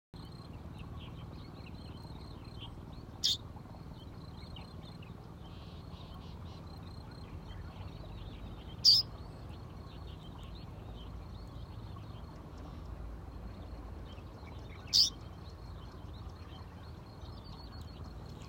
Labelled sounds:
Bluethroat (Luscinia svecica)
- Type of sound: call
- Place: Tianliaoyang Wetland, Gongliao District, New Taipei City, Taiwan
- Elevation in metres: 10
- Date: 2023-02-18 06:30